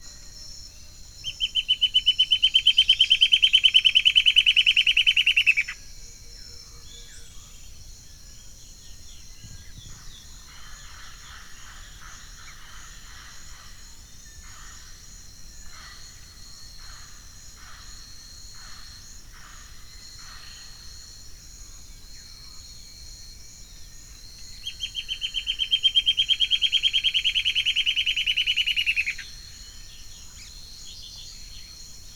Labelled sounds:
White-browed Antbird (Myrmoborus leucophrys)
- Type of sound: song
- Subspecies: leucophrys
- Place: Carajás, Salobo area, Pará, Brazil
- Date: 2005-01-12 07:15
- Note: ID certainty 100%. (Archiv. tape 352 side B track 1 seq. A)